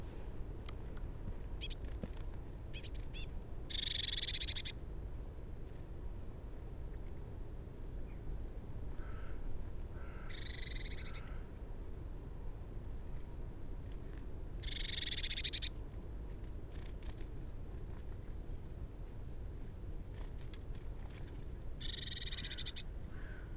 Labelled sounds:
Eurasian Blue Tit (Cyanistes caeruleus)
- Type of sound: call
- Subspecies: obscurus
- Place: Ryedale District (near Helperthorpe), North Yorkshire, England, United Kingdom
- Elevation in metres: 80
- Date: 2022-01-05 08:50